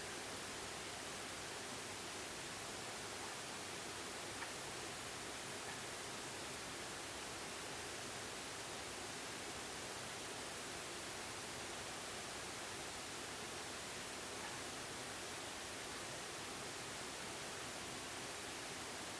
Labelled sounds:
Eurasian Coot (Fulica atra)
- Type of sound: nocturnal flight call